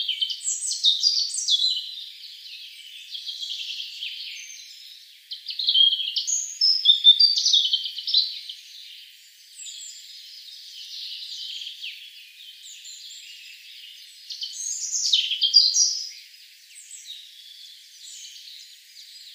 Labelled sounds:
European Robin (Erithacus rubecula)
- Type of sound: song